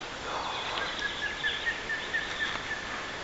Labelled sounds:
Western Osprey (Pandion haliaetus)
- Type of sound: call
- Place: Bolshaja Kokshaga, Russian Federation
- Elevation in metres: 100
- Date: 2012-05-06